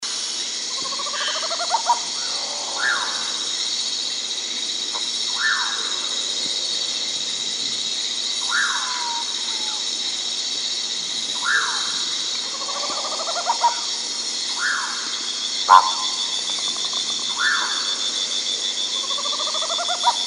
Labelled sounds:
Tropical Screech Owl (Megascops choliba)
- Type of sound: song
- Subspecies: cruciger
- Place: Reserva Extrativista Alto Juruá. Foz do Tejo, Brazil
- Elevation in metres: 220
- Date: 1999-10-01 02:30
- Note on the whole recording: Behind alojamento